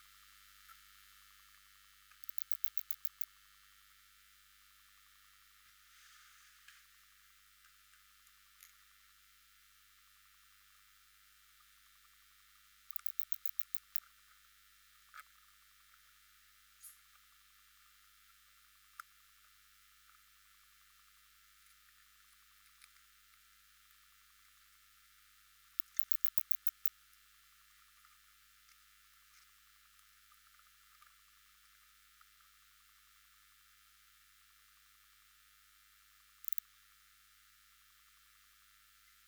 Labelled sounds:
Dodecanese Bright Bush-cricket (Poecilimon deplanatus)
- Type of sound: calling song